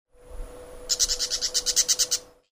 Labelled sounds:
Brown Shrike (Lanius cristatus)
- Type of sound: call
- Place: Yongxing Reclaimed Land, Fangyuan Township, Changhua County, Taiwan
- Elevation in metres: 0
- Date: 2010-09-09 06:20